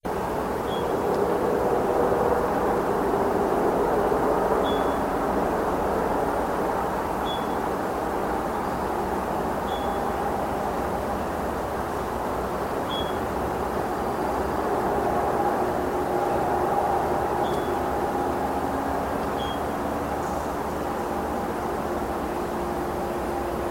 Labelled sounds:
Fiery-capped Manakin (Machaeropterus pyrocephalus)
- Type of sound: song
- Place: Santo Antônio do Leverger, Santo Antônio do Leverger, Mato Grosso, Brazil
- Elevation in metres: 150
- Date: 2013-08-09 10:00